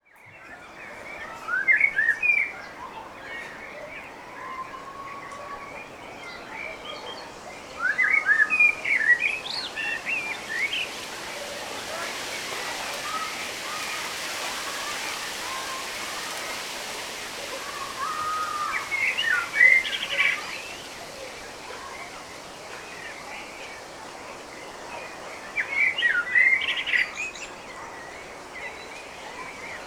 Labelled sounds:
Common Blackbird (Turdus merula)
- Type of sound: song
- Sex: male
- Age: adult
- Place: Arrondissement de Poitiers (near Poitiers), Vienne, Nouvelle-Aquitaine, France
- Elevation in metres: 110
- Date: 2023-05-23 14:30